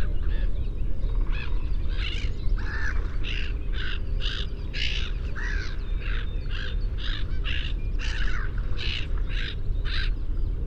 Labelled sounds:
Black-headed Gull (Chroicocephalus ridibundus)